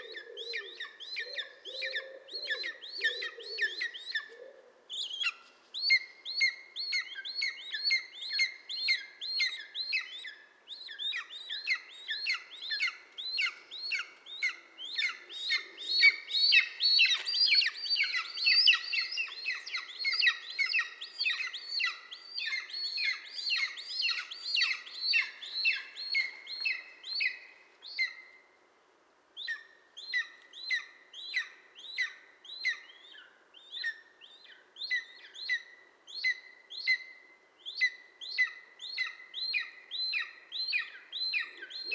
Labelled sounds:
Golden Eagle (Aquila chrysaetos)
- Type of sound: begging call